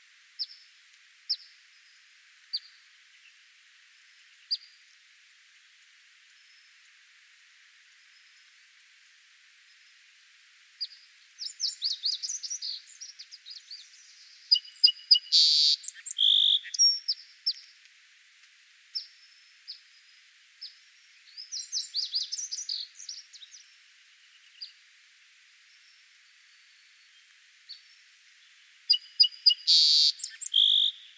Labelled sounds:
Song Sparrow (Melospiza melodia)
- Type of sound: song